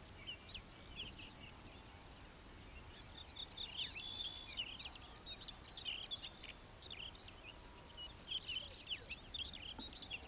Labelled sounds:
Ortolan Bunting (Emberiza hortulana)
- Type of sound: song